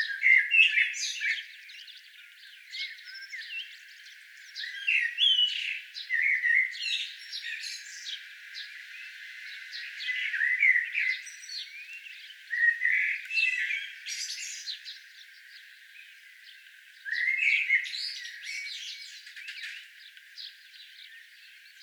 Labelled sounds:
Common Blackbird (Turdus merula)
- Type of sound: song